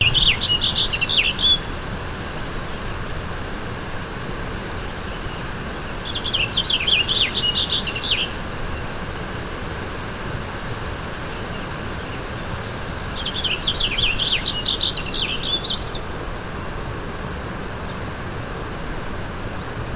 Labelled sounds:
Cassin's Finch (Haemorhous cassinii)
- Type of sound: song
- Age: adult
- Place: Above Island Lake, Ruby Mountains, Elko County, Nevada, United States
- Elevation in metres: 3030
- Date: 2022-07-07 05:30
- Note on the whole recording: Bird singing from small grove of White-bark Pine surrounded granite boulders, shrubs, forbs, and grasses. Recording was normalized and sections at the beginning and end were cut out